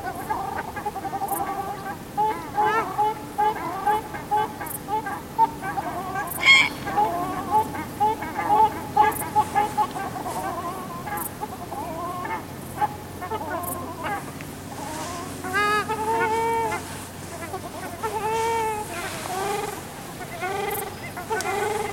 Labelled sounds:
Ruddy Shelduck (Tadorna ferruginea)